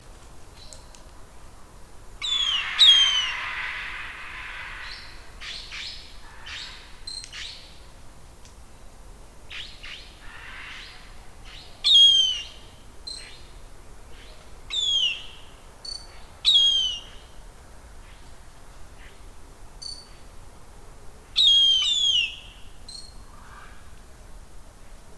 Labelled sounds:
White-browed Hawk (Leucopternis kuhli)
- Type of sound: call
- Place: Alta Floresta area, Mato Grosso, Brazil
- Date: 2005-07-27 07:00
- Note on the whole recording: ID certainty 100%. (Archiv. tape 376 side A track 30 seq. A)